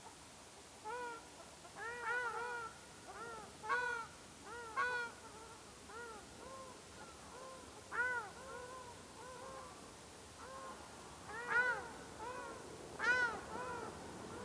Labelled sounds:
Ruddy Shelduck (Tadorna ferruginea)
- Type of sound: call